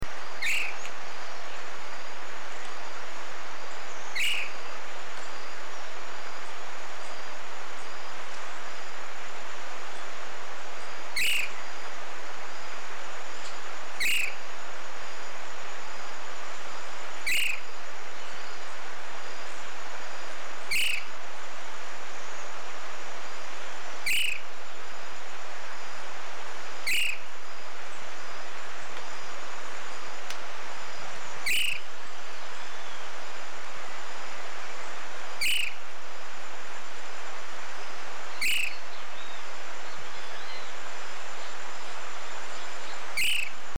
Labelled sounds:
Short-crested Flycatcher (Myiarchus ferox)
- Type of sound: song
- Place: Reserva Ecológica de Guapiaçu, RJ, Brazil
- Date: 2006-10-30 14:00